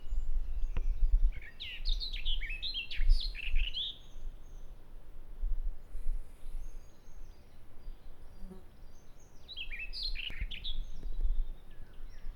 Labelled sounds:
Barred Warbler (Curruca nisoria)
- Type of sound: song
- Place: Marki, Wołomin County, Masovian Voivodeship, Poland
- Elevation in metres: 80
- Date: 2014-05-31 07:00
- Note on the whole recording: bird was singing on the tree on a border of the forest